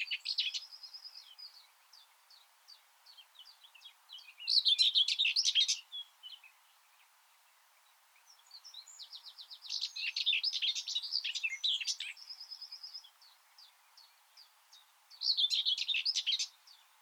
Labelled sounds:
Common Whitethroat (Curruca communis)
- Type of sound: song